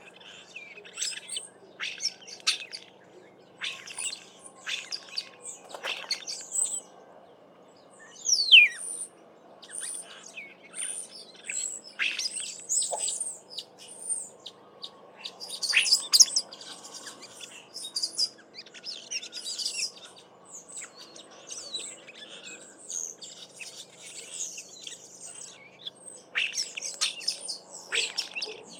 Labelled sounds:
Common Starling (Sturnus vulgaris)
- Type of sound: song
- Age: adult
- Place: 12 Willeton Road (near Makhanda), Western District, Eastern Cape, South Africa
- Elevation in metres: 600
- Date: 2021-07-04 09:30
- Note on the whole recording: Starling singing from a wild plum tree in a suburban garden in mid winter on a warm morning